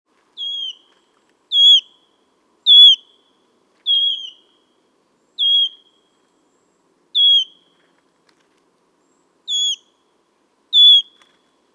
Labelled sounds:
Wood Warbler (Phylloscopus sibilatrix)
- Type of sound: alarm call
- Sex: female, male
- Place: Fröstorp, Tibro, Västergötland, Sweden
- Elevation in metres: 150
- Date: 2014-07-17 06:43